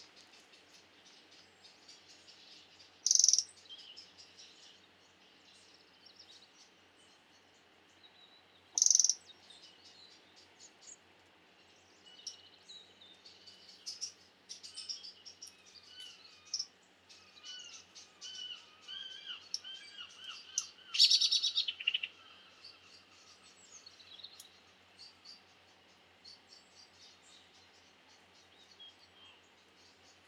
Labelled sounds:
Red-breasted Flycatcher (Ficedula parva)
- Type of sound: call